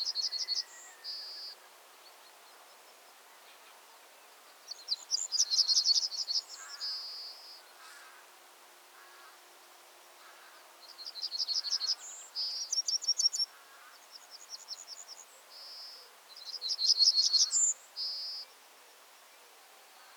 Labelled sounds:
Yellowhammer (Emberiza citrinella)
- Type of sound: song